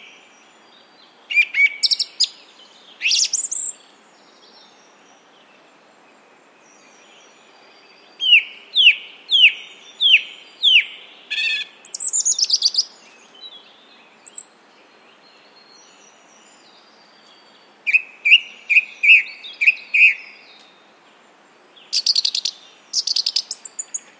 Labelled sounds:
Song Thrush (Turdus philomelos)
- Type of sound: song